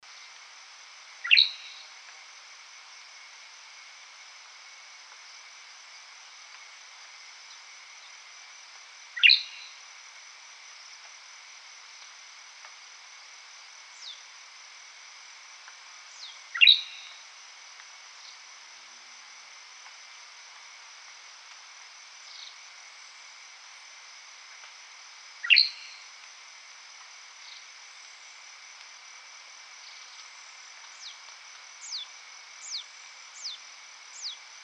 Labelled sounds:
Tawny Grassbird (Cincloramphus timoriensis)
- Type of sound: call
- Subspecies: crex
- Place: New Bataan, Compostela Valley, Davao Region, Philippines
- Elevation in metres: 1100
- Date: 2020-02-10 15:36